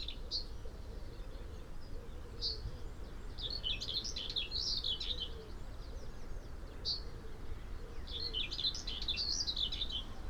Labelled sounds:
Common Chiffchaff (Phylloscopus collybita)